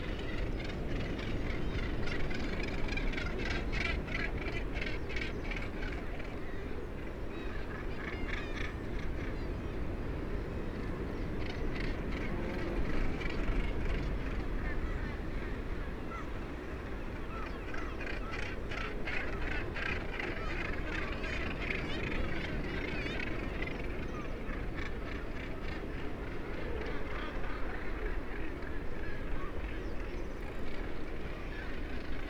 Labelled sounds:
Northern Gannet (Morus bassanus)